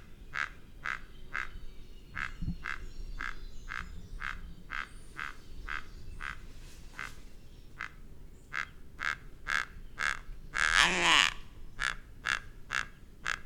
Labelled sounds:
Horned Guan (Oreophasis derbianus)